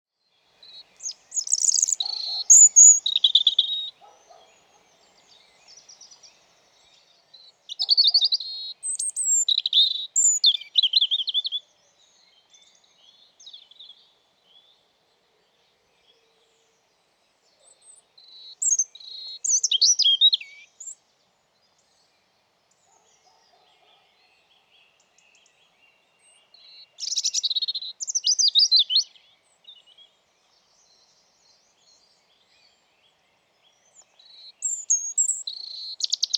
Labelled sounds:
European Robin (Erithacus rubecula)
- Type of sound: song
- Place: L'âne qui vole (near Cordes-sur-Ciel), Tarn, Occitanie, France
- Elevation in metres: 180
- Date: 2023-03-29 20:10
- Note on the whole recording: High-pass filtered. sd702 + pro mini parabolic + pip mic (em172) + vxlr pro